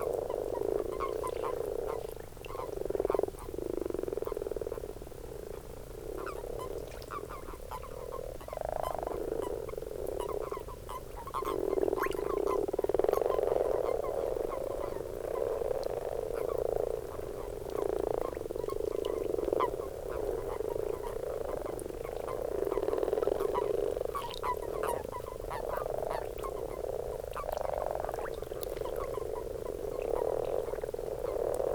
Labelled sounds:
Common Frog (Rana temporaria)
- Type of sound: advertisement call